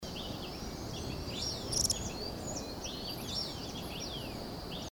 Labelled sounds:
Black Jacobin (Florisuga fusca)
- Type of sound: call
- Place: Parque Nacional Itatiaia (Hotel Simon), Rio de Janeiro, Brazil
- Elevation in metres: 1080
- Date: 2004-02-19